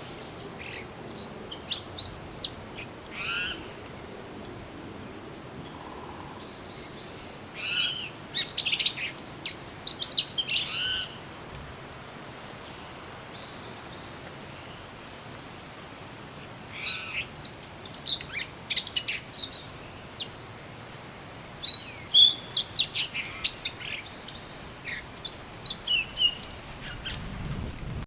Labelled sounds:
Song Sparrow (Melospiza melodia)
- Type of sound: song